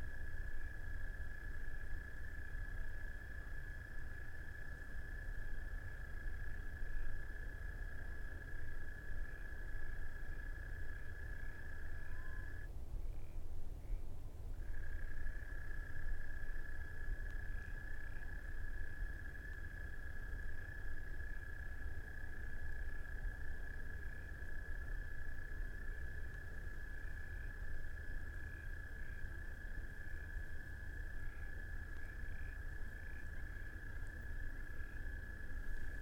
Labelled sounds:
European mole cricket (Gryllotalpa gryllotalpa)
- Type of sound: calling song